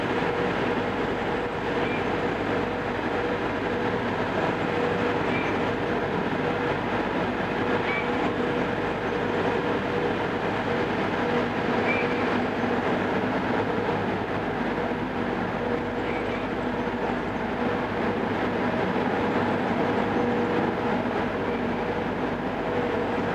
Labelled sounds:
Grey Heron (Ardea cinerea)
- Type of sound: nocturnal flight call
- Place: Plaça Vila VNG - Catalunya, Spain
- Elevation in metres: 20
- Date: 2024-03-10 06:20